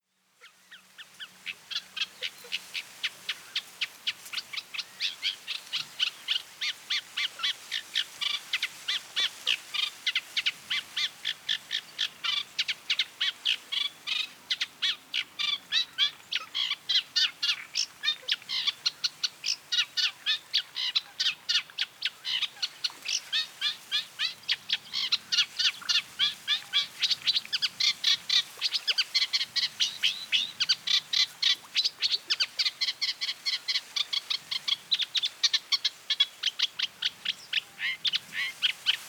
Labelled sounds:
Eurasian Reed Warbler (Acrocephalus scirpaceus)
- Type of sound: song
- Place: Saintes-Maries-de-la-Mer, Bouches-du-Rhône, Provence-Alpes-Côte d'Azur, France
- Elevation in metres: 0
- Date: 2020-06-03 09:30
- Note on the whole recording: MixPre 3 II / SennheiserME66-K6 ; High Pass Filter 800Hz 6db